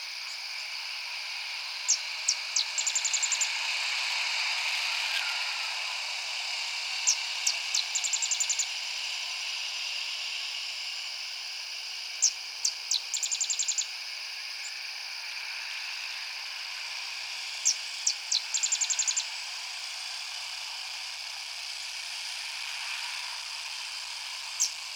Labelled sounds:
Sedge Wren (Cistothorus stellaris)
- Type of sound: song